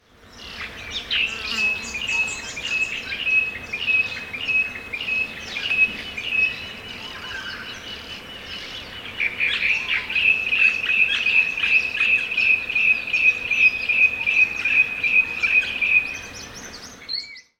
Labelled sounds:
Black-chinned Honeyeater (Melithreptus gularis)
- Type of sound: song
- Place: Glen Alice, New South Wales, Australia
- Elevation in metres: 950
- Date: 2013-11-14 15:30
- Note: First phrase is slower & less-commonly heard than the more typical second phrase in the recording